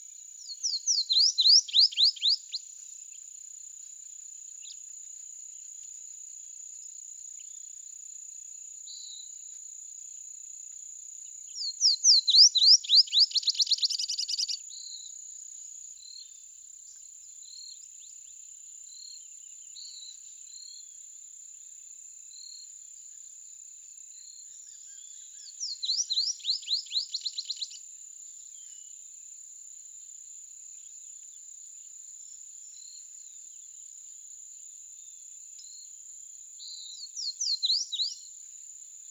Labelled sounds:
Cinnamon-rumped Seedeater (Sporophila torqueola)
- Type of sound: song
- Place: San Pablo Etla, San Pablo Etla, Oaxaca, Mexico
- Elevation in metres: 1700
- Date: 2021-07-11 08:00